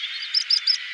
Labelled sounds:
Little Stint (Calidris minuta)
- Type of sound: call
- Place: Vikran, Tromsø, Troms, Norway
- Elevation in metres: 1
- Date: 2014-08-30 17:00
- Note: Birds feeding along the shore with dunlins and ringed plover